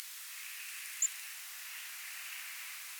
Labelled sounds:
European Crested Tit (Lophophanes cristatus)
- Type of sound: call
- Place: Miesbach (near Bayrischzell), Oberbayern, Bayern, Germany
- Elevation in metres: 900
- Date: 2017-05-04 07:30